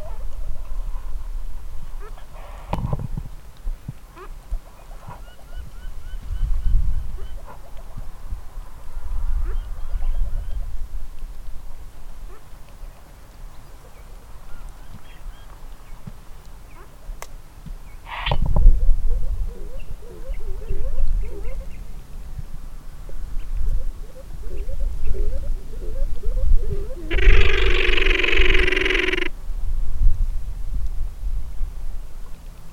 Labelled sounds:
Spotless Crake (Zapornia tabuensis)
- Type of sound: call